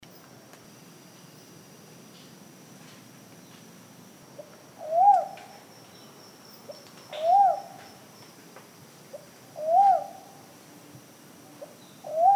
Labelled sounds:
Sultan's Cuckoo-Dove (Macropygia doreya)
- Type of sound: song
- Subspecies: albicapilla
- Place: Tombulu, Minahasa, North Celebes, Indonesia
- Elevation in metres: 340
- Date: 2014-08-29 16:18